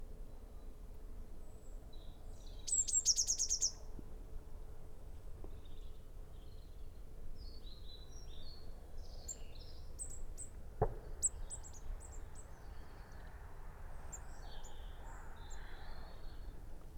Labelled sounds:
Eurasian Blue Tit (Cyanistes caeruleus)
- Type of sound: call, song
- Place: Ryedale District (near West Lutton), North Yorkshire, England, United Kingdom
- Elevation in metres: 100
- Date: 2017-01-30 08:38
- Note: Blue tit song ..? call ... not filtered ... parabolic ... background noise